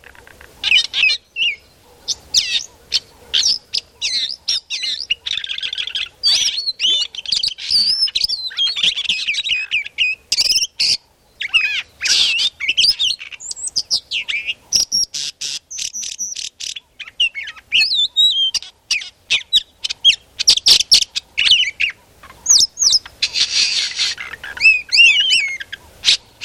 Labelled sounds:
Mocking Cliff Chat (Thamnolaea cinnamomeiventris)
- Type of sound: song